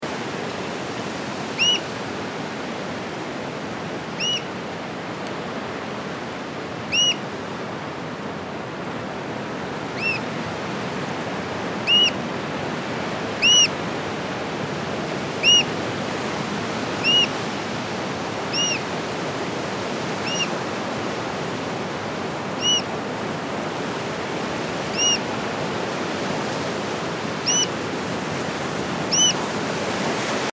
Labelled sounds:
Blackish Oystercatcher (Haematopus ater)
- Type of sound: call
- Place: Punta Choros, Chile